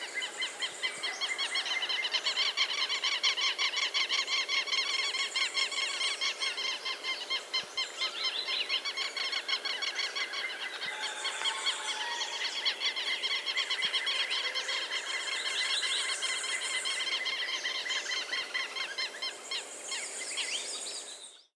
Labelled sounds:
Southern Lapwing (Vanellus chilensis)
- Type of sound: flight call
- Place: Mana Dulce, Cundinamarca, Colombia
- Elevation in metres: 380
- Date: 2020-06-06 08:00